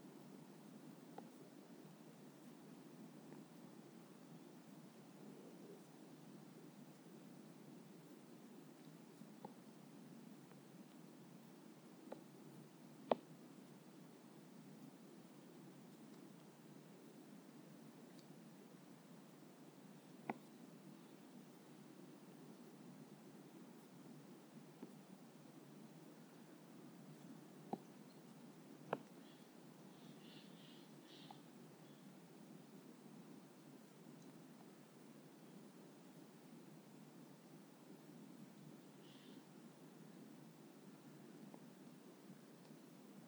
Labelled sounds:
Carrion Crow (Corvus corone)
- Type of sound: call